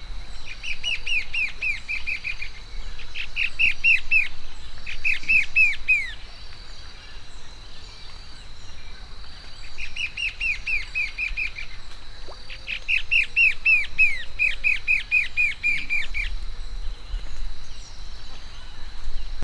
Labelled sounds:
Silvery-flanked Antwren (Myrmotherula luctuosa)